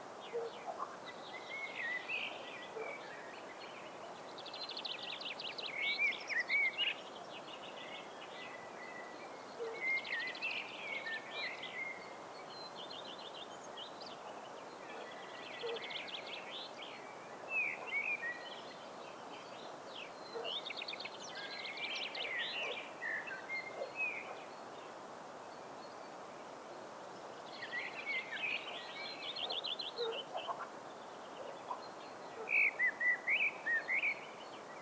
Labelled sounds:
Common Cuckoo (Cuculus canorus)
- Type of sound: conflict
- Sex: male
- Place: Gmina Bystrzyca Kłodzka (near Klecienko), Kłodzko County, Lower Silesian Voivodeship, Poland
- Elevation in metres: 1200
- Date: 2022-05-11 6:10
- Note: 2 males fight ca. 2 min. (lower call >0,5 kHz. - see 0:30). wet meadow, sparse, small spruces